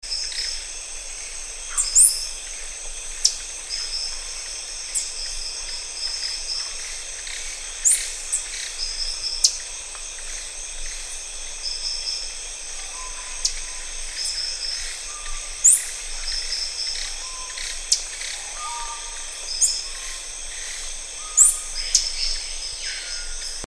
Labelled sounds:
Paradise Tanager (Tangara chilensis)
- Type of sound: canto
- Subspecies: chilensis
- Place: Mutum - Transecto 07 - ME, Porto Velho-RO, Rondônia, Brazil
- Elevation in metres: 240
- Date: 2015-10-31 08:40
- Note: remarks:1 indivíduo; habitat:Amazônia - Terra Firme; recorder:Sony PCM-M10; microphone:Sennheiser ME-066; volume setting:6.; weather:Ensolarado